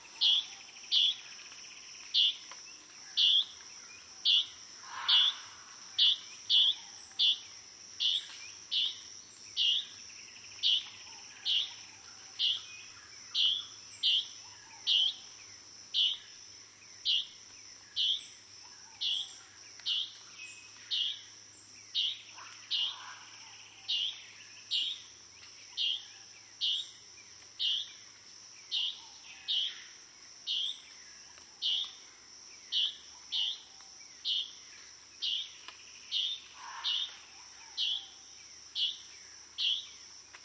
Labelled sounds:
Rose-breasted Chat (Granatellus pelzelni)
- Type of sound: call